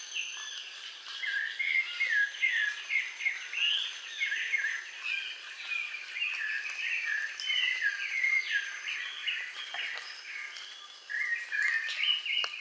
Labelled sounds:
Pale-breasted Thrush (Turdus leucomelas)
- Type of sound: dawn song